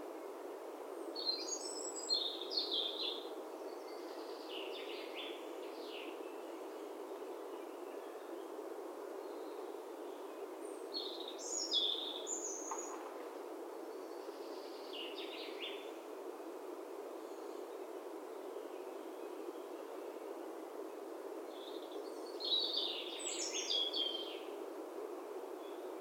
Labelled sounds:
European Robin (Erithacus rubecula)
- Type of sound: song